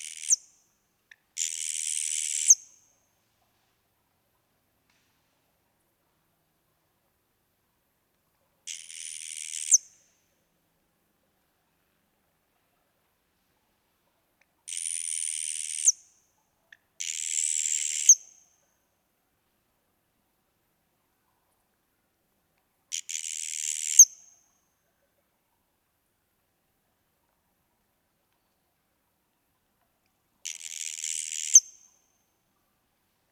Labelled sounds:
Greater Sooty Owl (Tyto tenebricosa)
- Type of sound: call